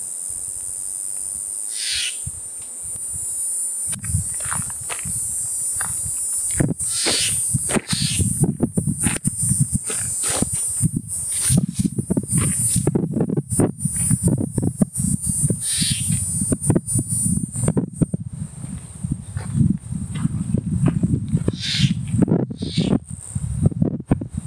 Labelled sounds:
Steller's Jay (Cyanocitta stelleri)
- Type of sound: call
- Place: Fince de Santa Theresa del Mogoton, Nueva Segovia, Nicaragua
- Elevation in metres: 1500
- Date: 2021-05-11 11:00